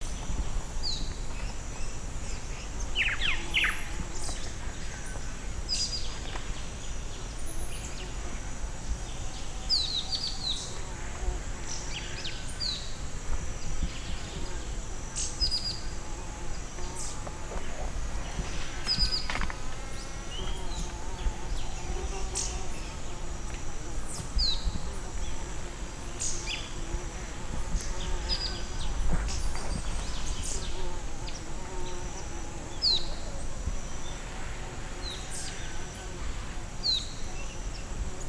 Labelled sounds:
Red-billed Pied Tanager (Lamprospiza melanoleuca)
- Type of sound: song
- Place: Silves, Amazonas, Brazil
- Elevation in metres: 40
- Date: 2016-07-03 08:00